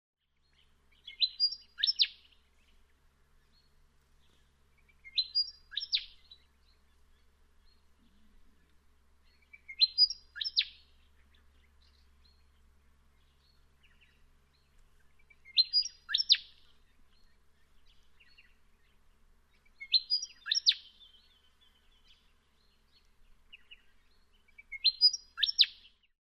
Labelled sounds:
Willie Wagtail (Rhipidura leucophrys)
- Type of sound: song
- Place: Old Calder Highway, Hattah, Victoria, Australia
- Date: 2023-10-19 08:00